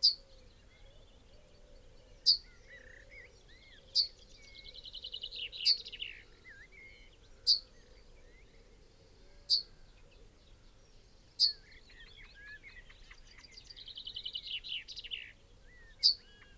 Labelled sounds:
Yellowhammer (Emberiza citrinella)